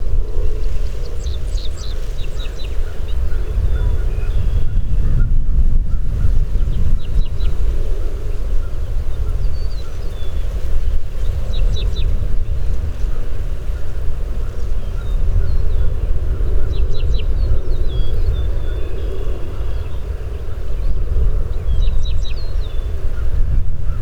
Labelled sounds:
Dickcissel (Spiza americana)
- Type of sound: song
- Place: Stonington Peninsula, Bay de Noc Township (near Rapid River), Delta County, Michigan, United States
- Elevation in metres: 190
- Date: 2022-07-08 08:00
- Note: Unmodified recording made while standing on dirt road facing a meadow. There were some young trees planted in the meadow along the border of the road. Another recording of same bird(s), XC736768